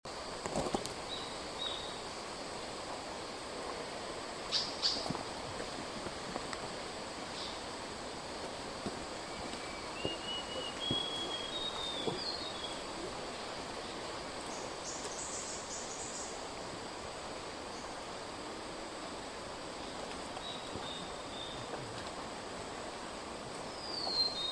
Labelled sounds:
Rufous-backed Fantail (Rhipidura rufidorsa)
- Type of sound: call
- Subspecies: rufidorsa
- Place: Kwatu Lodge, Ketu River (Elevala River tributary), Western Province, Papua New Guinea
- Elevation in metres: 40
- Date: 2014-07-04 11:00
- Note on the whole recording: The usual slow trisyllabic descending call of the nominate birds, N coast birds which are not this race lack a syllable